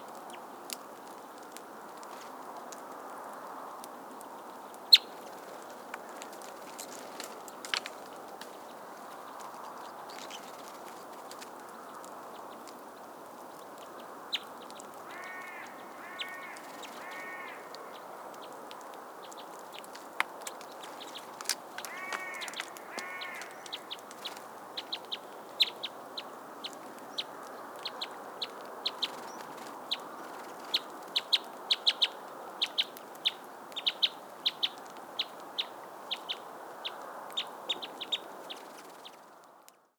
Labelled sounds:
Red Crossbill (Loxia curvirostra)
- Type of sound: call